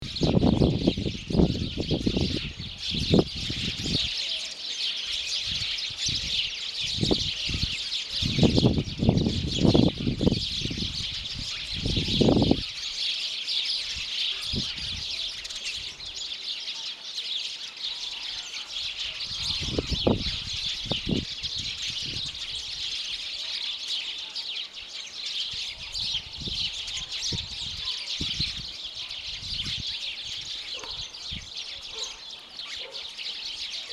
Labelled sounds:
House Sparrow (Passer domesticus)
- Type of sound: call, song
- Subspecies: domesticus
- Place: Toky, Pidvolochys'kyi district, Ternopil's'ka oblast, Ukraine
- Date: 2018-02-07 13:29